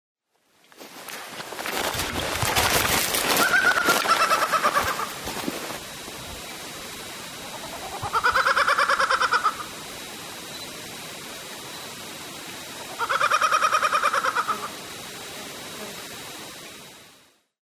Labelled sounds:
Laughing Falcon (Herpetotheres cachinnans)
- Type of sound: song
- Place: Parque Nacional Cerro Saroche. Estado Lara., Venezuela
- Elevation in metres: 800
- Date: 2013-12-23 12:30